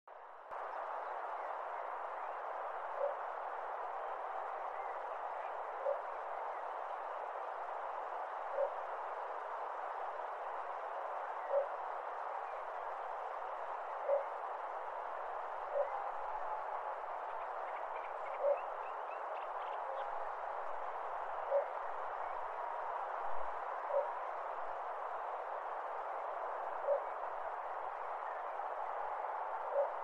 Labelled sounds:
Little Bittern (Ixobrychus minutus)
- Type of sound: song
- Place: Bourgoyen Ossemeersen, Belgium
- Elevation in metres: 5
- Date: 2011-06-02 21:00